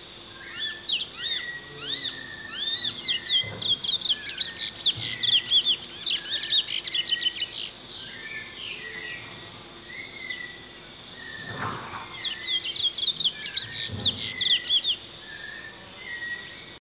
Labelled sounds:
Chestnut-bellied Seed Finch (Sporophila angolensis)
- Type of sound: song